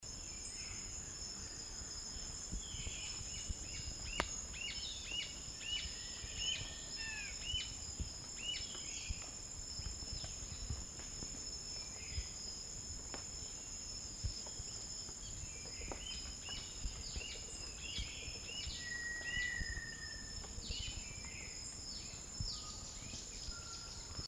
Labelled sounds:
Rufous-tailed Jacamar (Galbula ruficauda)
- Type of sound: call
- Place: 17km NW Pedro Vicente Maldonado, Pichincha, Ecuador
- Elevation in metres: 370
- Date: 1997-07-16 06:55